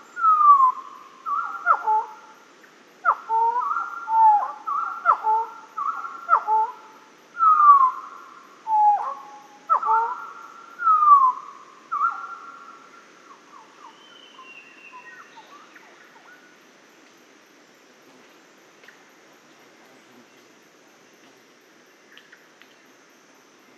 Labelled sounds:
New Guinea Friarbird (Philemon novaeguineae)
- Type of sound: song